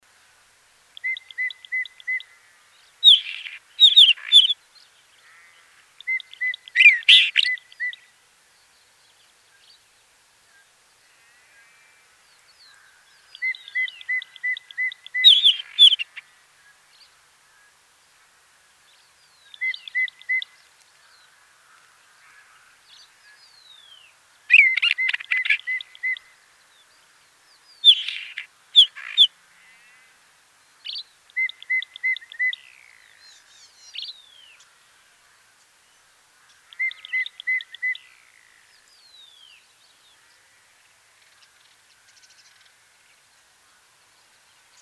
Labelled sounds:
Capped Wheatear (Oenanthe pileata)
- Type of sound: song, song flight at end
- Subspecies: pileata
- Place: Stompneus Bay Rd, West Coast DC, Western Cape, South Africa
- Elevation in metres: 10
- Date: 2019-10-21 07:19